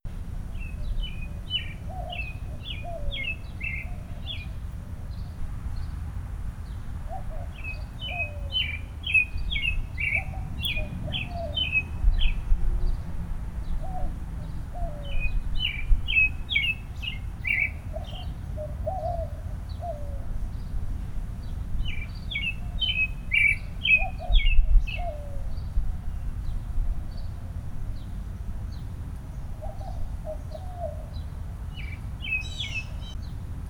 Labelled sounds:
American Robin (Turdus migratorius)
- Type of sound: song
- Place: Texas (near Houston), Harris County, Texas, United States
- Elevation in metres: 10
- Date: 2017-07-16 09:16
- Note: Recording was normalized to -3 dB